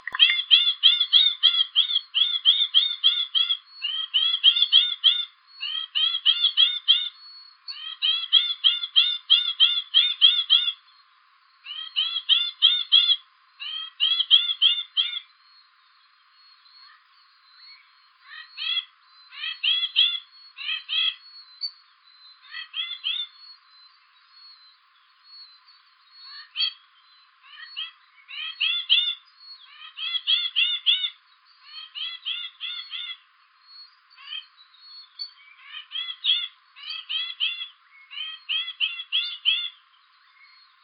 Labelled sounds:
Yellow-bellied Greenbul (Chlorocichla flaviventris)
- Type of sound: call
- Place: uMhlathuze Municipality (near Richards Bay), (South) Uthungulu DC, KwaZulu-Natal, South Africa
- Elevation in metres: 40
- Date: 2018-11-10 05:30